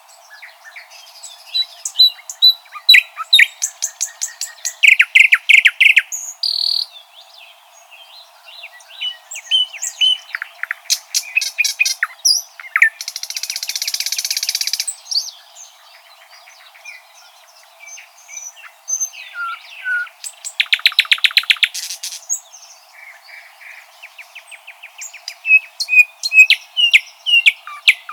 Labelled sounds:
Thrush Nightingale (Luscinia luscinia)
- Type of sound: song